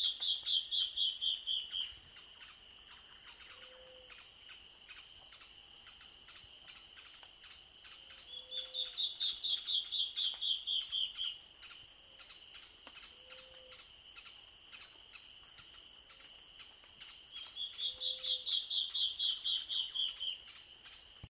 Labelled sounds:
Black-faced Antbird (Myrmoborus myotherinus)
- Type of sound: song